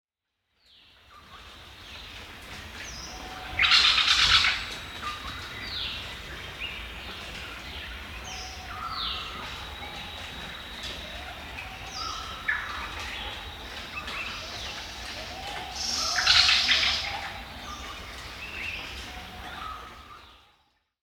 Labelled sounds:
Orange-breasted Trogon (Harpactes oreskios)
- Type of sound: call
- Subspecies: stellae
- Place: Phu Khieo Wildlife Sanctuary, Thailand
- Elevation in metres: 850
- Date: 2017-12-06 08:00